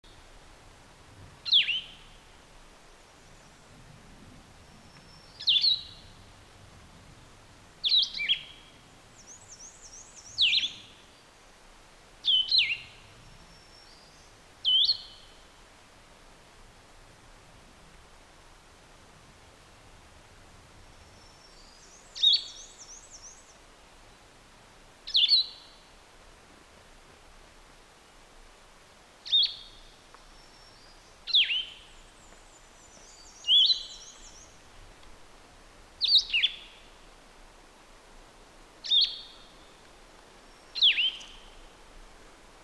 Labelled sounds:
Blue-headed Vireo (Vireo solitarius)
- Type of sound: song
- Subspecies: solitarius
- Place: Boston Hollow Road, Ashford, Windham County, Connecticut, United States
- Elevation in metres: 220
- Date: 2017-04-29 10:00
- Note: 10m up in trees beside dirt road